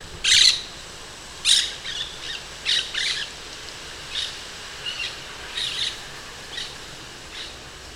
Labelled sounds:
Olive-throated Parakeet (Eupsittula nana)
- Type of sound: call
- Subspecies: astec
- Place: Chemuyil predio el venado Tulum, Quintana Roo, Mexico
- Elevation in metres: 10
- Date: 2019-04-30 18:00